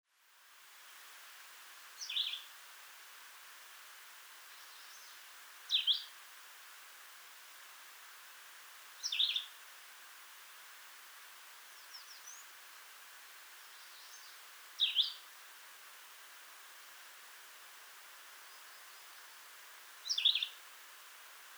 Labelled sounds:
Philadelphia Vireo (Vireo philadelphicus)
- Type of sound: call, song
- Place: Forêt Montmorency, La Côte-de-Beaupré, Québec, Canada
- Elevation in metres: 650
- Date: 2016-06-11 10:20
- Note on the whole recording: Habitat: clearcut, mature coniferous forest